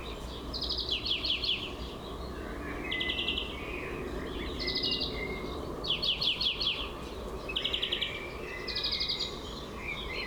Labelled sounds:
European Greenfinch (Chloris chloris)
- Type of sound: song